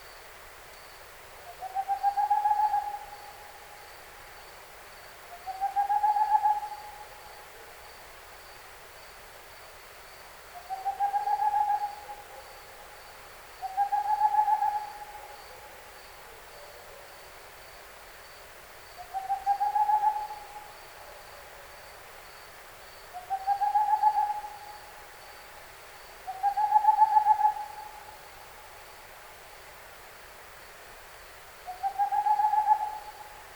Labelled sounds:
Boreal Owl (Aegolius funereus)
- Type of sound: song